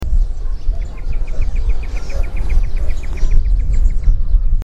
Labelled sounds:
Maranon Crescentchest (Melanopareia maranonica)
- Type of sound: song
- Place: Jaen, Cajamarca, Peru
- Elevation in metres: 500
- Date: 2006-09-17 16:00
- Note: Bit lower pitched than elegans? Bird seen well, what a stunner!